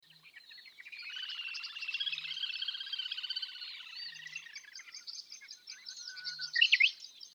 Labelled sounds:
Little Grebe (Tachybaptus ruficollis)
- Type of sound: song
- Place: Cape Nanhui, China
- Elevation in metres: 0
- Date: 2021-04-18 05:26